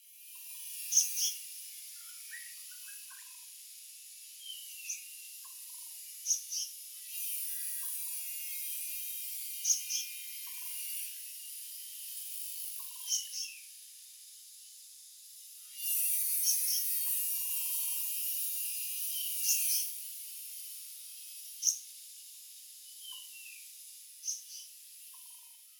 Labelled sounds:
Black-naped Monarch (Hypothymis azurea)
- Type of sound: call
- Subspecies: styani
- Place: Protected Forest south of R13, Luang Prabang, Laos
- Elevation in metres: 500
- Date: 2022-04-16 08:00